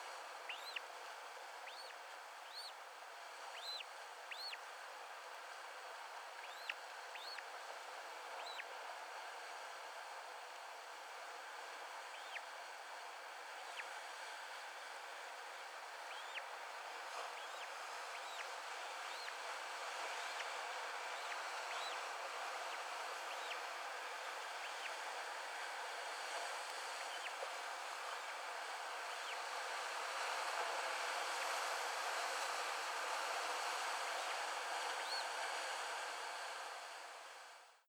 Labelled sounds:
Elliot's Storm Petrel (Oceanites gracilis)